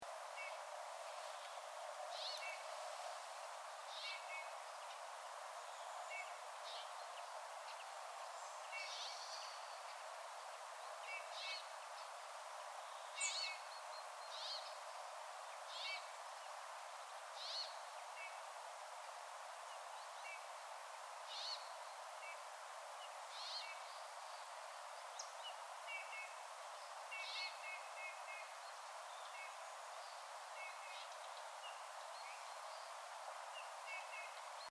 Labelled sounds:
Eurasian Bullfinch (Pyrrhula pyrrhula)
- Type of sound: call
- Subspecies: pyrrhula
- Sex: male
- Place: Walheim, Baden-Württemberg, Germany
- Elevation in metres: 240
- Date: 2012-11-12
- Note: Three recordings of the same male (XC164974 and XC164967). Flying closer, landing, sitting in the bushes and calling for several minutes. Early morning. 3. recording: sitting and calling (one and two syllable calls); more intense at the end of recording (five syllables), probably reaction to "european" calls (ssp. pyrrhula, too??)